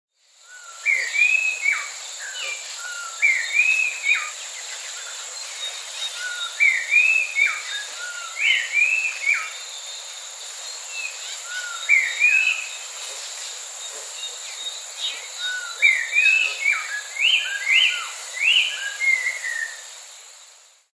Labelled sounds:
Rufous-tailed Palm Thrush (Cichladusa ruficauda)
- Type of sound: song
- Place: Kunene River lodge, Namibia
- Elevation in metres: 800
- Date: 2009-05-15